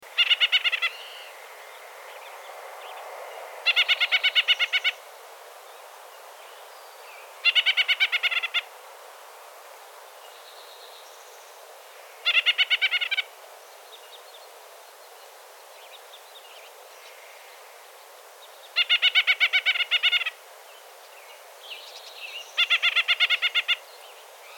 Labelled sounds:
White-breasted Nuthatch (Sitta carolinensis)
- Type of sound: call
- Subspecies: nelsoni
- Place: Gregory Canyon, Boulder Co., Colorado, United States
- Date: 2007-07-20 09:15